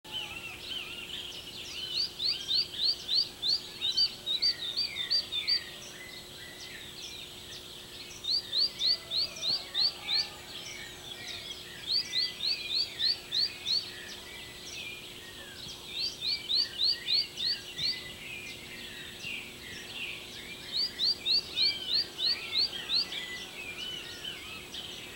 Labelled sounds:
Masked Gnatcatcher (Polioptila dumicola)
- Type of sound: song
- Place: Figueiras - Pelotas, Rio Grande do Sul, Brazil
- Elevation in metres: 0
- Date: 2006-10-22 05:14